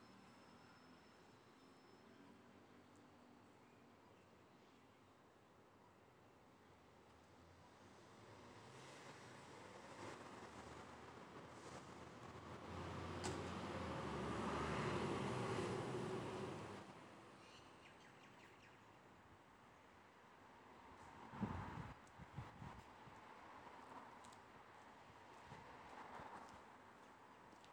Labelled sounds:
Common Myna (Acridotheres tristis)
- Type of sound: song